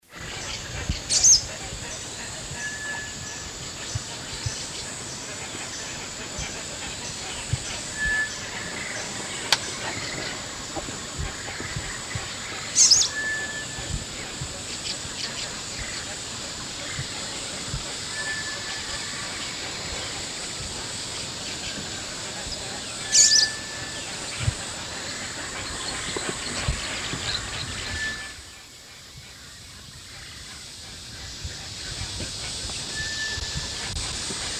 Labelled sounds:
Yellow-bellied Dacnis (Dacnis flaviventer)
- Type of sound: call
- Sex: female
- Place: Orellana: 'Tiputini Biodiversity Station', Ecuador
- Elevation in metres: 235
- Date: 2003-04-12 09:45